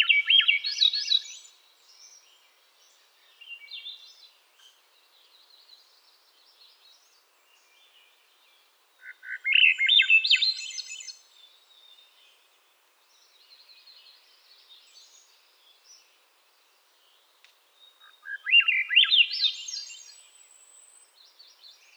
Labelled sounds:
Swainson's Thrush (Catharus ustulatus)
- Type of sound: song